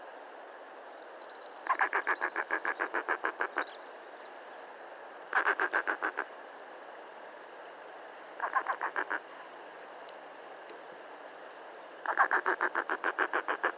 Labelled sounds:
Roseate Spoonbill (Platalea ajaja)
- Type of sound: call